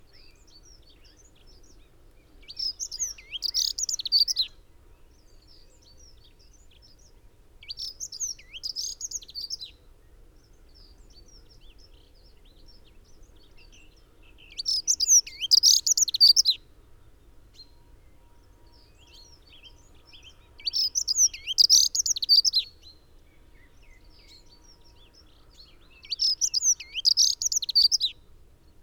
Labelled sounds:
Dunnock (Prunella modularis)
- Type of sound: song
- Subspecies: occidentalis
- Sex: male
- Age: adult
- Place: Ryedale District, (near Helperthorpe), North Yorkshire, England, United Kingdom
- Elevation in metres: 80
- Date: 2021-03-05 07:03
- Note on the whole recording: Dunnock song ... dpa 4060s in parabolic to MixPre3 ... not edited ... background noise ... snowing gently